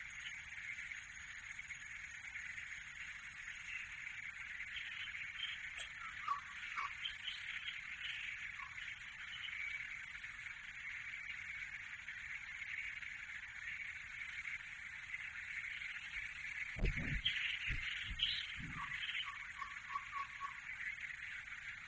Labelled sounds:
Black-throated Babbler (Stachyris nigricollis)
- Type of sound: song
- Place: Way Kambas NP, Lampung, Sumatra, Indonesia
- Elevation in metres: 30
- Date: 2015-03-06 09:30